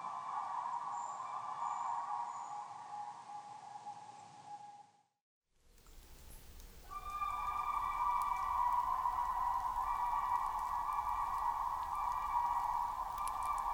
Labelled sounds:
Common Crane (Grus grus)
- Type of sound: song